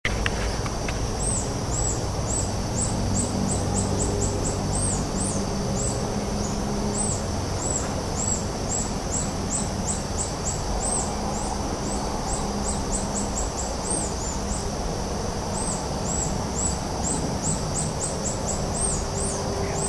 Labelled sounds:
Reddish Hermit (Phaethornis ruber)
- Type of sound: song
- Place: Lavras, Lavras, Minas Gerais, Brazil
- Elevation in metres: 800
- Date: 2014-04-17 09:40